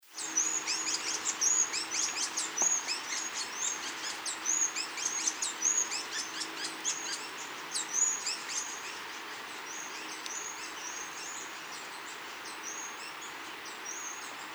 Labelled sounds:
Dusky-throated Hermit (Phaethornis squalidus)
- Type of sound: song
- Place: Parque Nacional da Serra dos Órgãos. Vale do Garrafão, Brazil
- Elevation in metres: 500
- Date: 1999-06-28 07:30
- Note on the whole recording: humid forest - lek of 3-4 birds perched low in fairly open understory